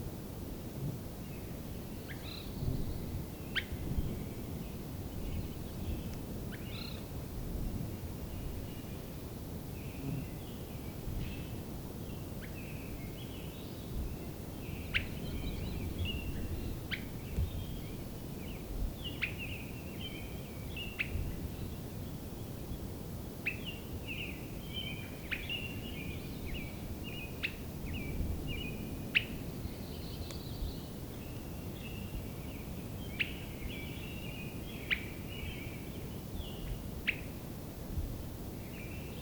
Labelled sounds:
Swainson's Thrush (Catharus ustulatus)
- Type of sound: flight call
- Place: Bowman Lake GNP, Flathead County, Montana, United States
- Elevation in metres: 1200
- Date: 2016-06-16 20:46